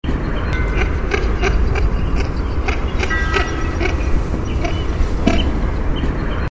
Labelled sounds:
Red-crested Pochard (Netta rufina)
- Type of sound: flight call
- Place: Iseo, Provincia di Brescia, Lombardia, Italy
- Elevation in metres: 190
- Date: 2016-02-29 11:30
- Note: Three individuals in flight